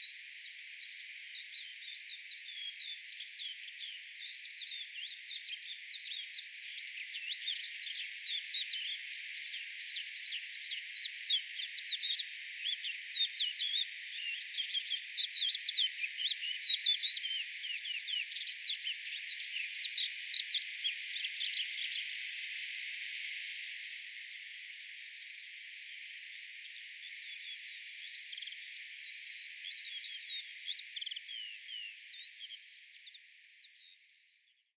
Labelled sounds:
Crested Lark (Galerida cristata)
- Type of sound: song